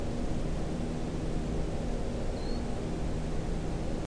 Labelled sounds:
Least Sandpiper (Calidris minutilla)
- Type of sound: flight call, nocturnal flight call
- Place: Dover, Kent County, Delaware, United States
- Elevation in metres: 10
- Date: 2016-05-20 02:30